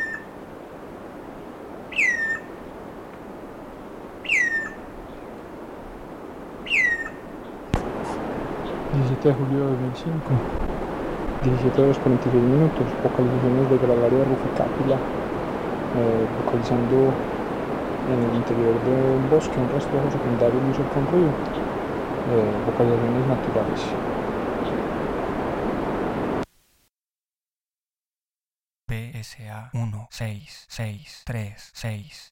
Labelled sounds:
Chestnut-crowned Antpitta (Grallaria ruficapilla)
- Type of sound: call